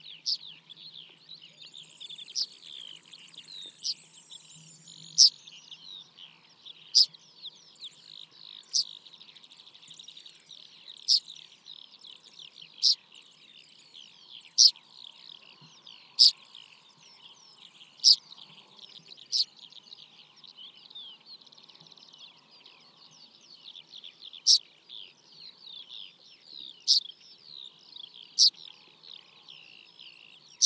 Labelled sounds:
Blyth's Pipit (Anthus godlewskii)
- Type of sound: alarm call
- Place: Steppe north of Beloozersk, Dzhidinsky District, Buryatia, Russian Federation
- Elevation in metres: 700
- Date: 2017-06-19 06:00
- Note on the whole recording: Flying over. Not identified in the field, but seems to match a call of Blyth's Pipit Anthus godlewskii. Happy to hear from anyone who can definitely confirm or refute this